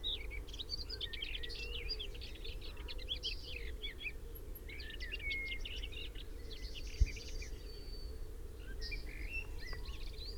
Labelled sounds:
Lesser Whitethroat (Curruca curruca)
- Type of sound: song